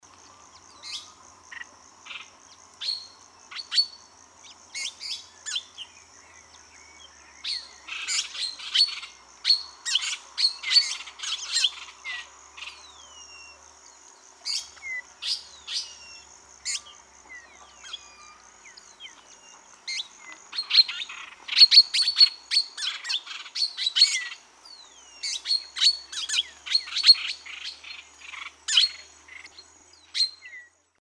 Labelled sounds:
Pale Baywing (Agelaioides fringillarius)
- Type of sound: call
- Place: Mocambinho, MG, Brazil
- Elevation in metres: 550
- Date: 1999-12-18 18:27
- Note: Caatinga. Calls of several birds chasing each other about